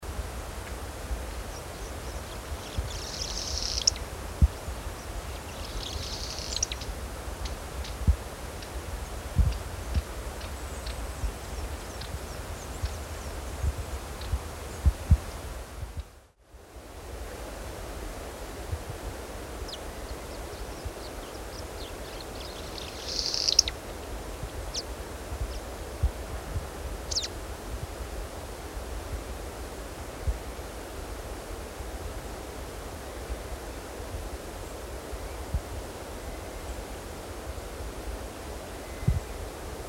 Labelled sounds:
Blue-and-white Swallow (Pygochelidon cyanoleuca)
- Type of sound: call
- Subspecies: cyanoleuca
- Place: Zamora-Chinchipe: Reserva Tapichalaca, near Q. Cristopher Parson, Ecuador
- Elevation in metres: 2100
- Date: 2004-02-07 14:00
- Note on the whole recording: Perched bird. Clearing in tall humid forest